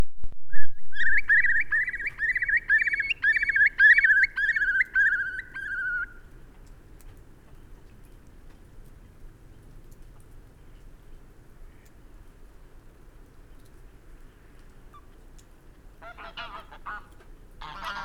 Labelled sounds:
Eurasian Curlew (Numenius arquata)
- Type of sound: call
- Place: Dervaig, Argyll and Bute, Scotland, United Kingdom
- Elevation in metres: 0
- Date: 2013-04-14 03:48
- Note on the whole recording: Curlew song ... not filtered ... parabolic ... rain and wind